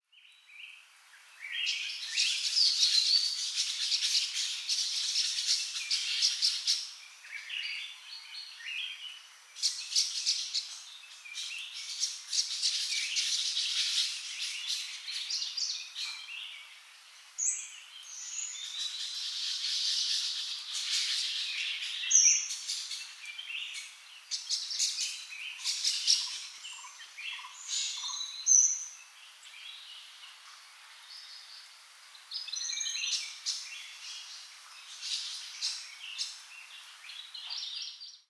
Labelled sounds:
Chestnut-tailed Starling (Sturnia malabarica)
- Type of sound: call
- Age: adult
- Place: Doi Sa Ngo, Chiang Saen District, Chiang Rai, Thailand
- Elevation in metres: 550
- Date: 2021-12-26 09:30